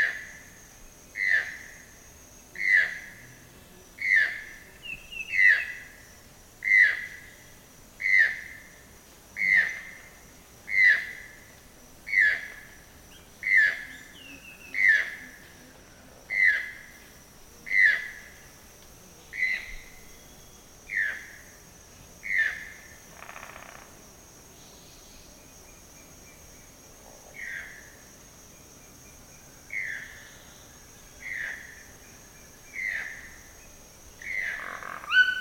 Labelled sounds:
Channel-billed Toucan (Ramphastos vitellinus)
- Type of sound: song